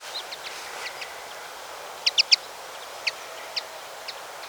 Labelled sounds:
Common Linnet (Linaria cannabina)
- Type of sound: call, flight call
- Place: Frankfurt am Main, Darmstadt, Hessen, Germany
- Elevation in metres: 190
- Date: 2020-10-07 15:00